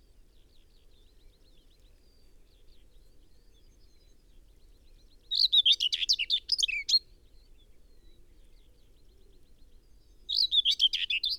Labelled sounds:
Common Whitethroat (Curruca communis)
- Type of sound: song